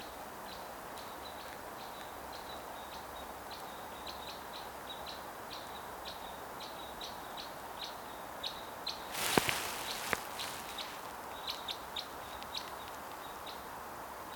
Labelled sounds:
Red Crossbill (Loxia curvirostra)
- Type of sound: call, flight call
- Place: Älta, Nacka Municipality, Stockholm County, Sweden
- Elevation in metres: 50
- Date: 2021-10-31 11:31